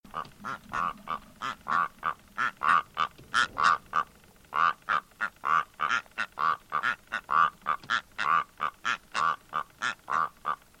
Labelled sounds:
Karoo Korhaan (Eupodotis vigorsii)
- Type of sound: call, duet
- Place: Somerset East, Western District, Eastern Cape, South Africa
- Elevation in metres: 700
- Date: 2016-06-05 12:00